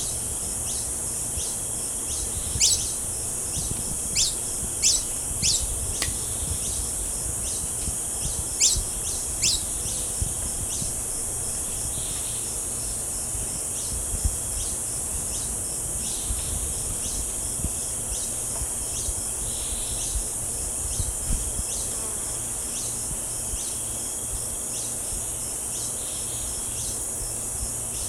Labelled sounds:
Long-billed Hermit (Phaethornis longirostris)
- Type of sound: song